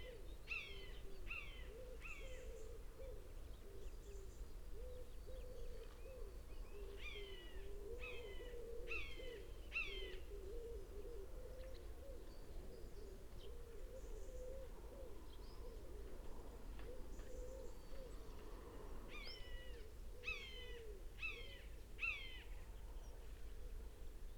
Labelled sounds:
Common Buzzard (Buteo buteo)